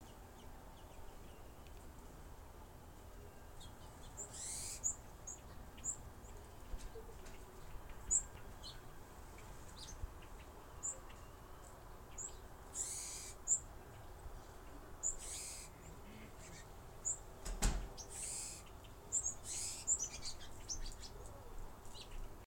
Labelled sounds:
Lesser Goldfinch (Spinus psaltria)
- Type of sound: alarm call, call
- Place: Fort Collins, Larimer County, Colorado, United States
- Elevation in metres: 1500
- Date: 2023-11-21 16:00